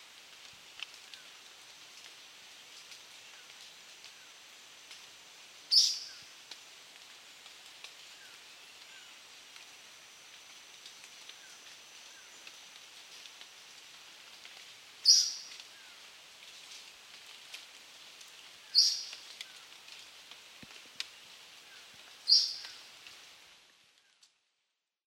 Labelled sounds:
Plain-brown Woodcreeper (Dendrocincla fuliginosa)
- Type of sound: call